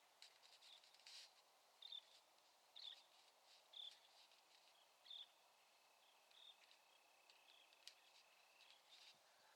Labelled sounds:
Baird's Sandpiper (Calidris bairdii)
- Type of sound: flight call
- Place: Timnath Reservoir, Larimer County, Colorado, United States
- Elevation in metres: 1500
- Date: 2016-08-28 07:30
- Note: A small flock of 3 birds flew by calling. Recording filtered for clarity